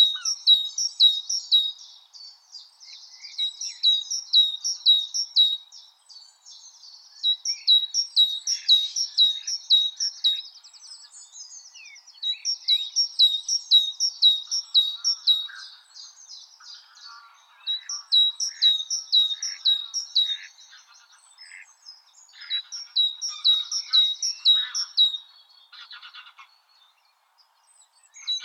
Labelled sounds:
Great Tit (Parus major)
- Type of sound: song